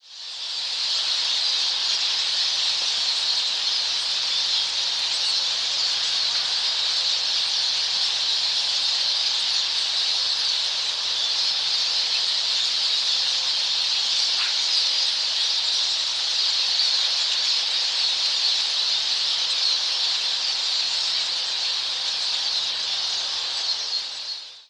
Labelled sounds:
Eurasian Siskin (Spinus spinus)
- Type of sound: call, song
- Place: Tychy, Tychy, śląskie, Poland
- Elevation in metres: 260
- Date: 2019-03-12 08:30
- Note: Noise of hundreds of birds feeding in the city park, high pass filter 1200 Hz, low pass filter 10 000 Hz, ZOOM H1